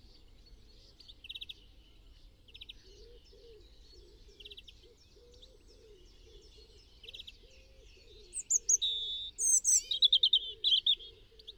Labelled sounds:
European Robin (Erithacus rubecula)
- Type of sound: song